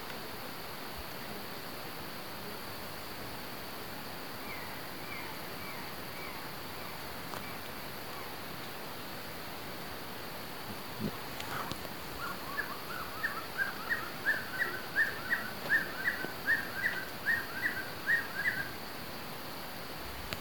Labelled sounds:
Lyre-tailed Nightjar (Uropsalis lyra)
- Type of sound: song